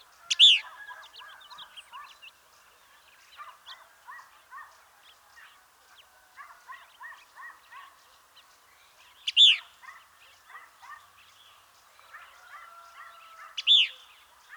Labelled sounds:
Cassin's Kingbird (Tyrannus vociferans)
- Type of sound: call
- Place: San Pablo Etla, San Pablo Etla, Oaxaca, Mexico
- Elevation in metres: 1700
- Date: 2022-01-22 07:30